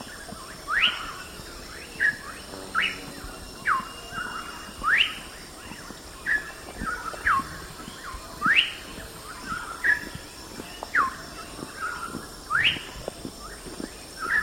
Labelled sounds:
Northern Variable Pitohui (Pitohui kirhocephalus)
- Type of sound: song